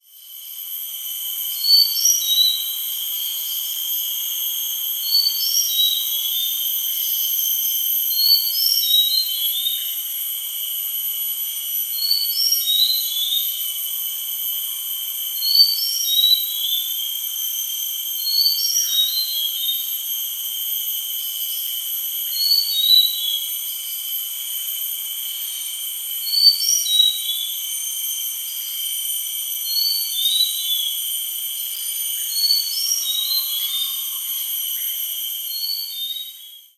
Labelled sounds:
Grey-chested Jungle Flycatcher (Cyornis umbratilis)
- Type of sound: song
- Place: Hutan Lipur Panti, Johor, Malaysia
- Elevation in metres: 40
- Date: 2019-08-10 15:00